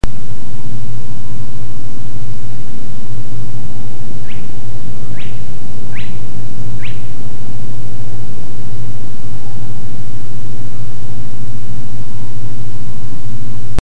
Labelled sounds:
Spotted Crake (Porzana porzana)
- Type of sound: nocturnal flight call
- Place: Daarle, Hellendoorn, Overijssel, Netherlands
- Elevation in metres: 10
- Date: 2021-06-22 01:30